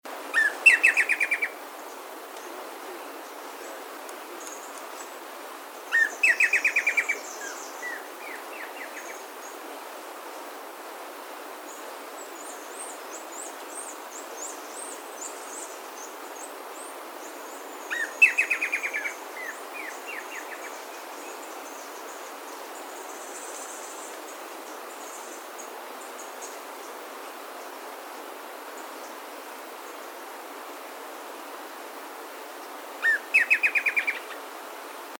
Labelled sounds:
Blackish Antbird (Cercomacroides nigrescens)
- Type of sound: duet, song
- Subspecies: aequatorialis
- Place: Parque Nacional Podocarpus, sector Rio Bombuscaro, Zamora-Chinchipe, Ecuador
- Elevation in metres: 960
- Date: 2004-01-22 07:00
- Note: Natural duet from a pair (presumed male on mic, presumed female off-mic; not seen well) perched about 3-4m up in second growth edge